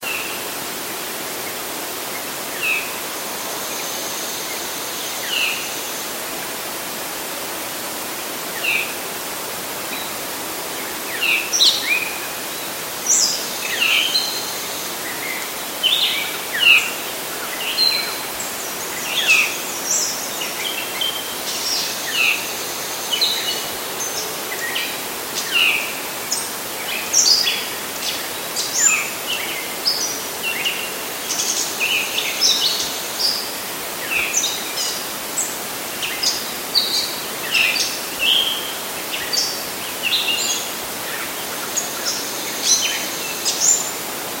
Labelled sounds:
Veery (Catharus fuscescens)
- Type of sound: call
- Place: Martin Hugh Macguire Hemlocks BCA, Clarence Fahnestock Memorial SP, New York, United States
- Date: 2013-06-22 6:20